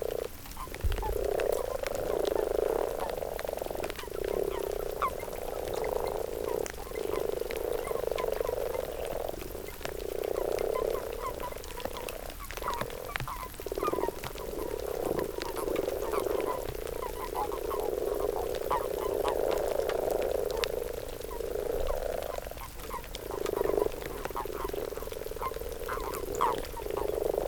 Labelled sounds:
Common Frog (Rana temporaria)
- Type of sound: advertisement call